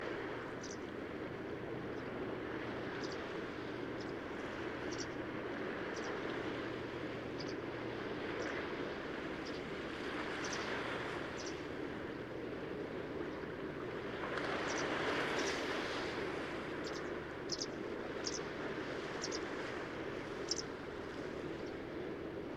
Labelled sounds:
White Wagtail (Motacilla alba)
- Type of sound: call
- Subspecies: alba
- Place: Landsort, Sweden
- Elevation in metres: 15
- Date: 2012-05-05
- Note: Calls given by bird moving around in short flights